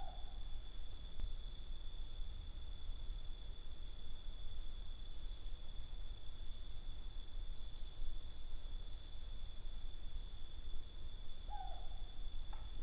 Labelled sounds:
Collared Scops Owl (Otus lettia)
- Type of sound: song